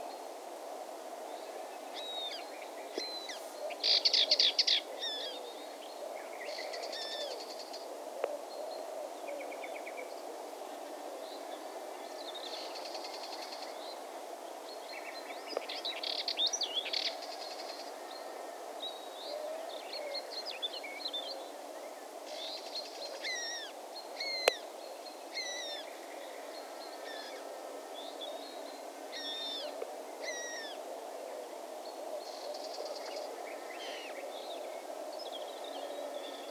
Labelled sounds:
Montagu's Harrier (Circus pygargus)
- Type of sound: call
- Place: Les Angles, Gard, Occitanie, France
- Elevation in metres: 90
- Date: 2021-04-26 12:00
- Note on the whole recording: male and female on a probable nesting site